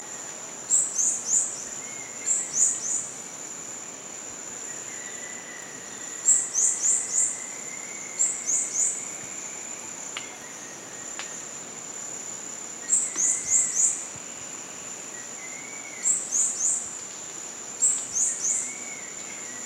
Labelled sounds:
White-chinned Sapphire (Chlorestes cyanus)
- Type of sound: song
- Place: Rio Grande area, Bolivar 100 -, Venezuela
- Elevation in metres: 400
- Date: 2002-07-23 09:30